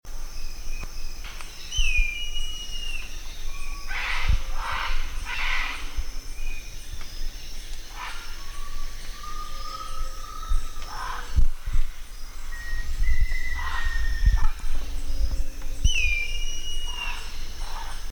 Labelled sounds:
Slate-colored Hawk (Buteogallus schistaceus)
- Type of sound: call
- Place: Cocha Camungo, Blanquillo, Madre de Dios, Peru
- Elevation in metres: 200
- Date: 2003-09-17 6:00